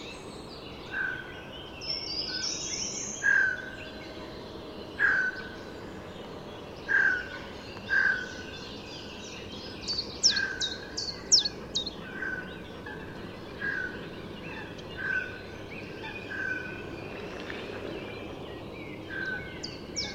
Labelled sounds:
Eurasian Jay (Garrulus glandarius)